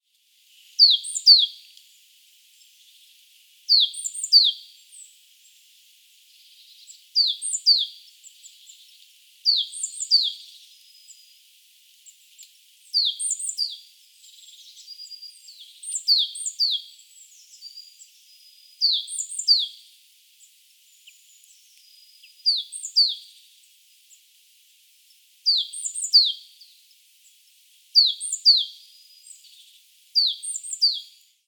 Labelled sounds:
Great Tit (Parus major)
- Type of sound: call
- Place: Riesewohld, Dithmarschen, Schleswig-Holstein, Germany
- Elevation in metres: 33
- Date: 2011-03-11